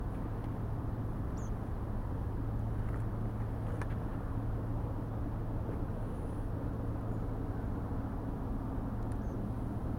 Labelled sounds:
Tree Pipit (Anthus trivialis)
- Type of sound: flight call
- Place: Wellerlooi, Bergen, Limburg, Netherlands
- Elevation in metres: 30
- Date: 2019-11-08 08:17